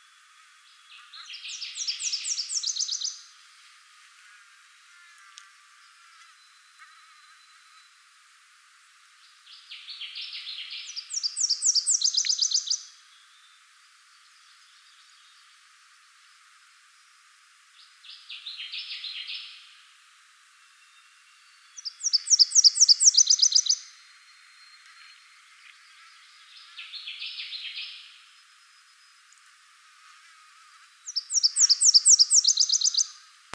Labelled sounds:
Nashville Warbler (Leiothlypis ruficapilla)
- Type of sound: song